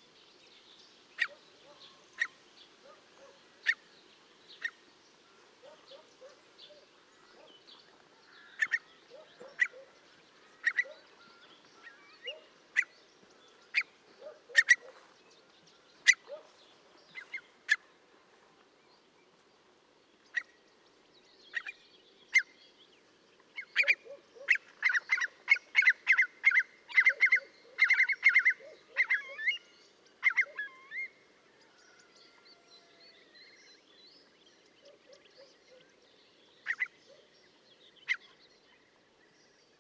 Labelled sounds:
Eurasian Curlew (Numenius arquata)